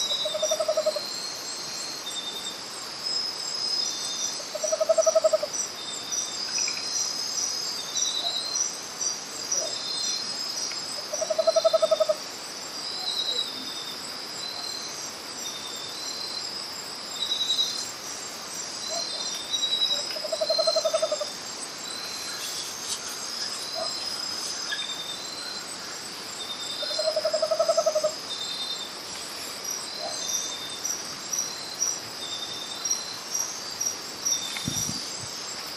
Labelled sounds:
Tropical Screech Owl (Megascops choliba)
- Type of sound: song